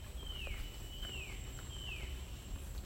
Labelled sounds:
Short-tailed Babbler (Pellorneum malaccense)
- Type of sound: call
- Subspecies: malaccense
- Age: adult
- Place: Jelutong Tower, Central Catchment Nature Reserve, Singapore
- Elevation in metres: 30
- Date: 2022-05-16 08:00